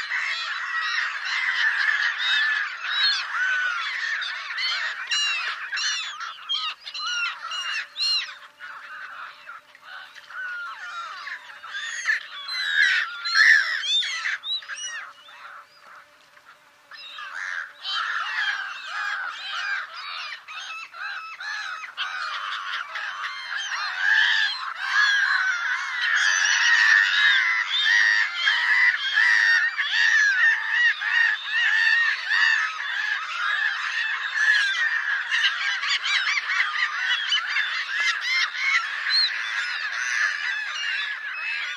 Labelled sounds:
Black-headed Gull (Chroicocephalus ridibundus)
- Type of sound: call